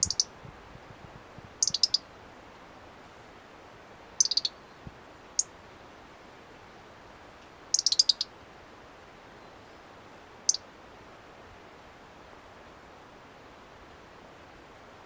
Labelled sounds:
European Robin (Erithacus rubecula)
- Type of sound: call
- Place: Gedser, Kroghage, Denmark
- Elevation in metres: 3
- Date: 2017-11-04 07:18